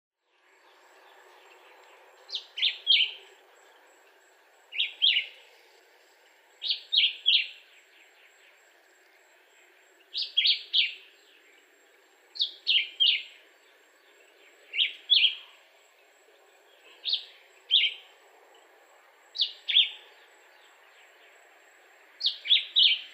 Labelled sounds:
Black-whiskered Vireo (Vireo altiloquus)
- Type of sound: song
- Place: North Key Largo, Florida, United States
- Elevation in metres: 0
- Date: 2013-07-12 06:56